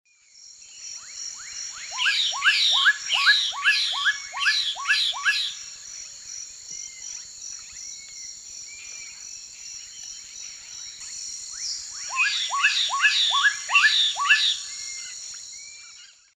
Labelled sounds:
Black-capped Donacobius (Donacobius atricapilla)
- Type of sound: duet
- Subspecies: nigrodorsalis
- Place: Sucumbíos: Cuyabeno Faunistic Reserve, Ecuador
- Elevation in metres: 210